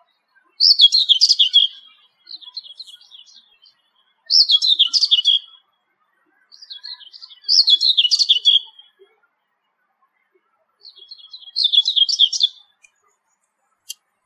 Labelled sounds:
Common Whitethroat (Curruca communis)
- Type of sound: song